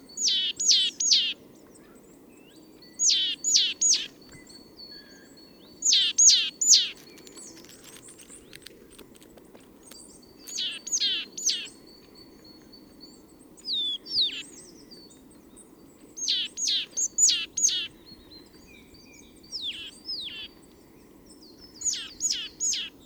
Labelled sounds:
Willow Tit (Poecile montanus)
- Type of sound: song